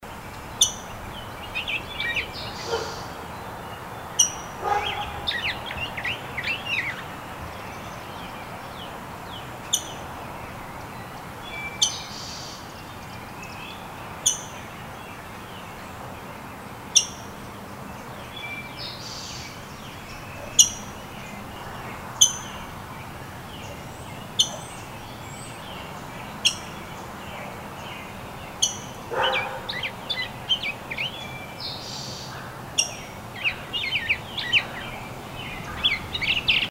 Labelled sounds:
Rose-breasted Grosbeak (Pheucticus ludovicianus)
- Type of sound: call, song
- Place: Knoxville, Tennessee, United States
- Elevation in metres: 100
- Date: 2012-04-25
- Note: A lone male singing and calling from the top of the pine in my front yard